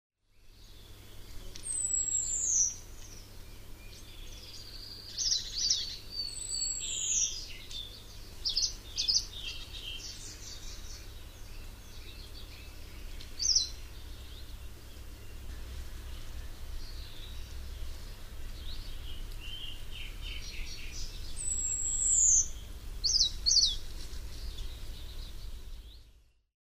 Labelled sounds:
Hume's Leaf Warbler (Phylloscopus humei)
- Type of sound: song
- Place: Sharyn river hunting cabins, Kazakhstan
- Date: 2023-05-19 05:30